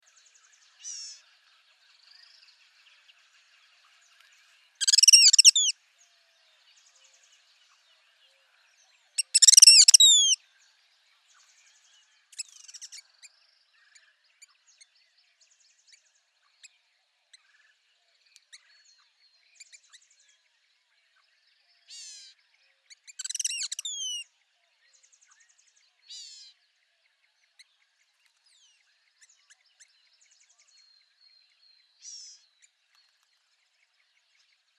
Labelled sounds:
Black-capped Gnatcatcher (Polioptila nigriceps)
- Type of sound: call
- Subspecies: restricta
- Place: Tesia, Rio Mayo, Sonora, Mexico
- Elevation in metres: 50
- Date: 2019-07-20 06:28